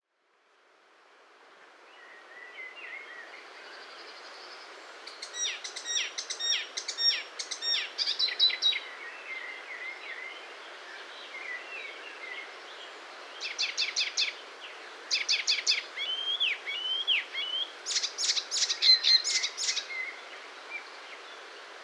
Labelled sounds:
Icterine Warbler (Hippolais icterina)
- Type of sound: imitation, song, mimicry/imitation
- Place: Landsort, Nynäshamn Municipality, Stockholms län, Sweden
- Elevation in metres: 10
- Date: 2022-06-06 12:00